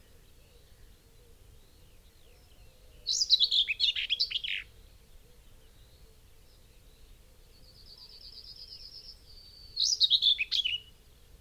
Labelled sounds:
Common Whitethroat (Curruca communis)